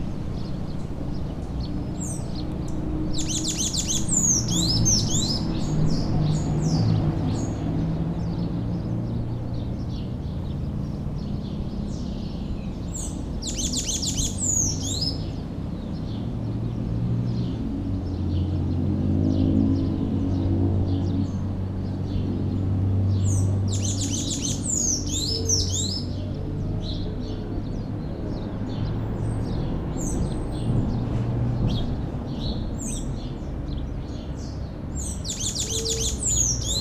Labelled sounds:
Sayaca Tanager (Thraupis sayaca)
- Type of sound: song